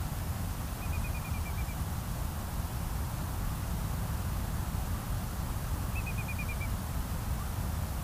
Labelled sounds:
Eurasian Whimbrel (Numenius phaeopus)
- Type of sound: call, flight call, nocturnal flight call
- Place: Filey, North Yorkshire, England, United Kingdom
- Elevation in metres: 50
- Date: 2023-05-05 02:40